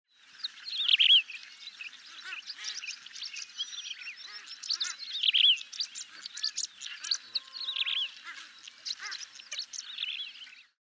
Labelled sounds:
Levaillant's Cisticola (Cisticola tinniens)
- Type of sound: song
- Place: Wakkerstroom area, Kwazulu-Natal, South Africa
- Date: 2014-11-06 07:00